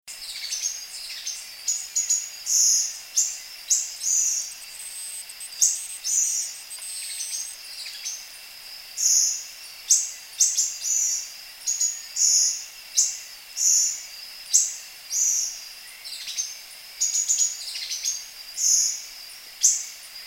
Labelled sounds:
Olive-green Tanager (Orthogonys chloricterus)
- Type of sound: song
- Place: Agrião, Parque Nacional da Serra do Itajaí, Presidente Nereu, Santa Catarina, Brazil
- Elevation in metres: 400
- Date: 2009-10-12